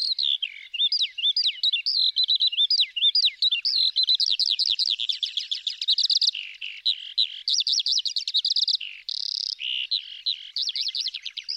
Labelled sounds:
Eurasian Skylark (Alauda arvensis)
- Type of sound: song